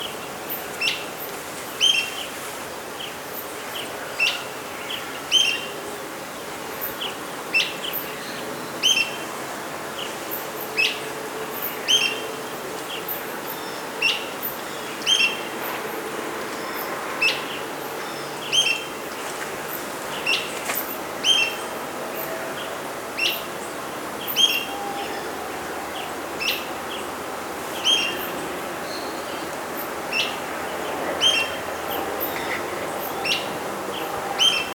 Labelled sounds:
Nutting's Flycatcher (Myiarchus nuttingi)
- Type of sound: dawn song
- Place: Rancho Ania, Provincia de Guanacaste, Costa Rica
- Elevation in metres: 150
- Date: 2019-03-08 06:30